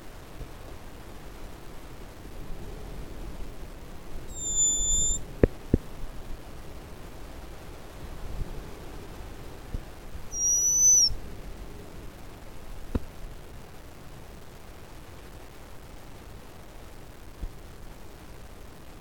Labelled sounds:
Short-clawed Lark (Certhilauda chuana)
- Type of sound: song